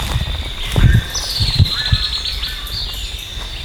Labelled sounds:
Lesser Woodcreeper (Xiphorhynchus fuscus)
- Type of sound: song
- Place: PP Urugua-i, Misiones, Argentina
- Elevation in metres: 320
- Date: 2018-12-02 06:00